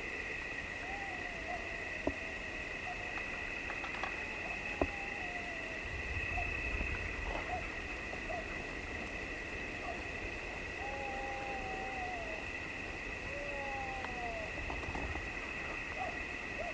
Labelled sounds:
Fea's Petrel (Pterodroma feae)